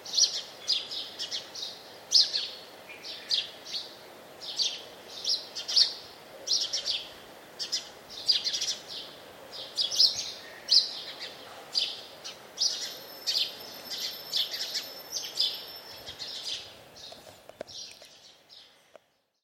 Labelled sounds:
House Sparrow (Passer domesticus)
- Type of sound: call